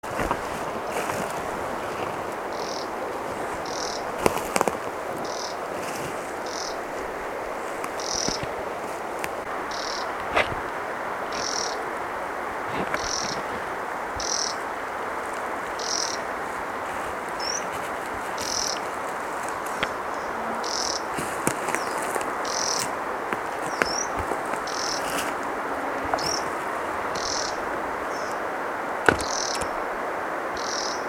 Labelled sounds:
Taiga Flycatcher (Ficedula albicilla)
- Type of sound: alarm call
- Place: Momskiy Natsional'nyy Ulus, Sakha Republic, Russian Federation
- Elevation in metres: 340
- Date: 2021-07-08 07:00